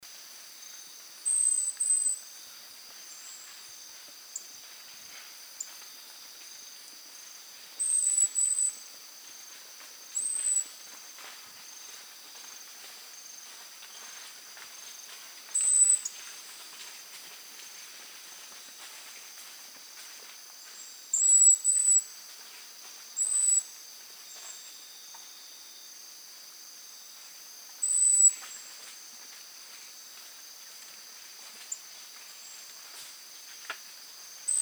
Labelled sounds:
Rufous-throated Flycatcher (Ficedula rufigula)
- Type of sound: call
- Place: Pos2-3 Route to Mekongga, Wawo, North Kolaka Regency, South East Sulawesi, Indonesia
- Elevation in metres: 700
- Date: 2020-09-16 11:53